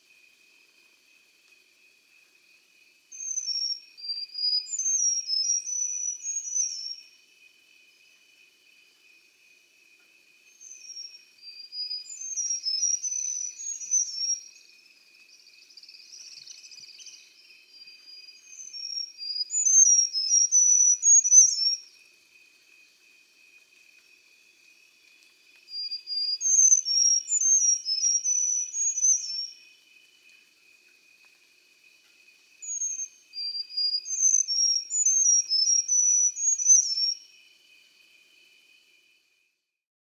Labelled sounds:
Rufous-browed Flycatcher (Anthipes solitaris)
- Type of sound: song